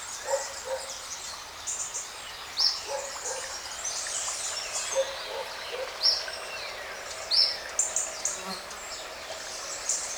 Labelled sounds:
Common Chiffchaff (Phylloscopus collybita)
- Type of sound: call
- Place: Pleitas, Zaragoza, Aragón, Spain
- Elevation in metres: 260
- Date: 2023-10-07 10:00